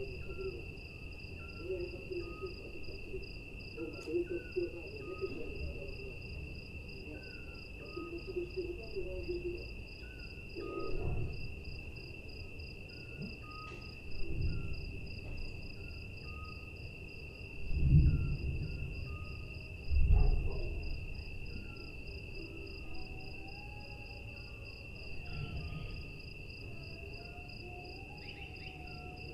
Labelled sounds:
Eurasian Scops Owl (Otus scops)
- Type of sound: song